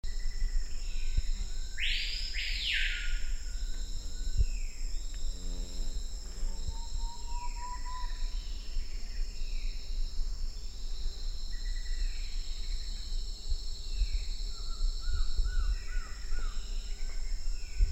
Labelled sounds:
Tapajos Antpitta (Myrmothera subcanescens)
- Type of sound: song
- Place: Brazil Novo Progresso, state of Pará., Brazil
- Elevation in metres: 240
- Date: 2010-11-28 08:00